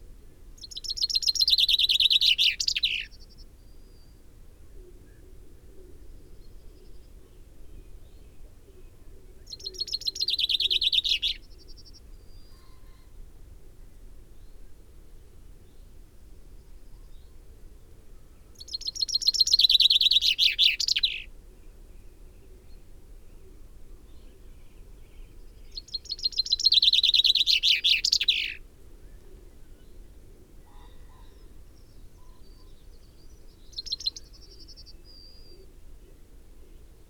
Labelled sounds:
Common Chaffinch (Fringilla coelebs)
- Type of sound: song